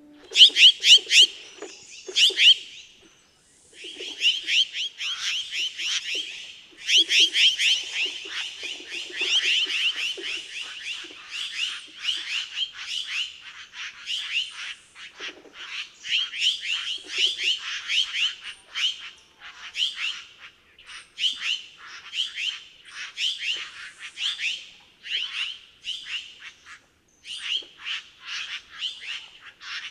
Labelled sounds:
Transvolcanic Jay (Aphelocoma ultramarina)
- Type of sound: call